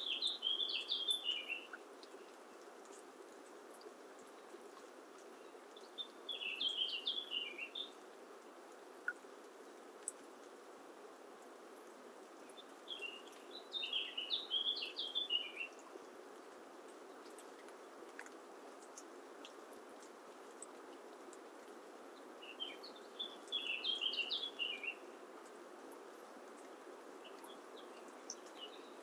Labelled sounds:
Eurasian Blackcap (Sylvia atricapilla)
- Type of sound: song